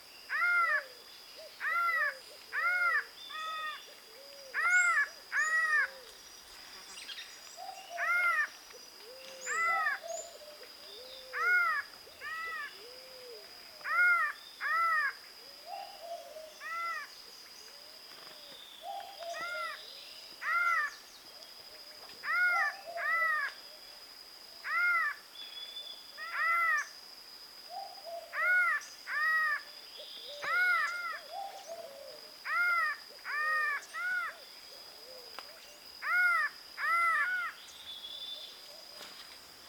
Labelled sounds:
Upland Antshrike (Thamnophilus aroyae)